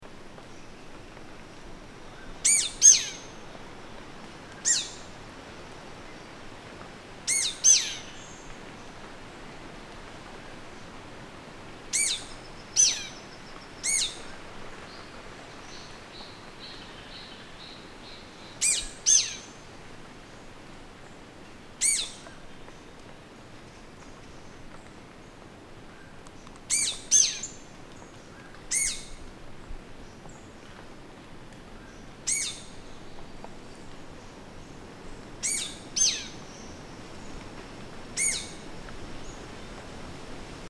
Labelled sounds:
Black-throated Grosbeak (Saltator fuliginosus)
- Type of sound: call
- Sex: male
- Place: Tapiraí, São Paulo, Brazil
- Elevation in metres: 750
- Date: 2016-05-16 09:00